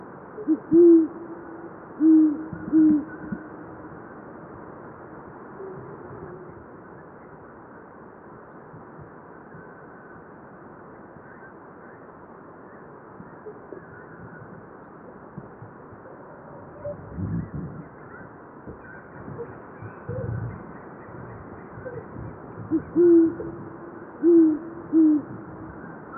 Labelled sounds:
Great Horned Owl (Bubo virginianus)
- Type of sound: song
- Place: Sequoia National Forest, Tulare County, California, United States
- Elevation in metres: 2800
- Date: 2015-03-17 05:30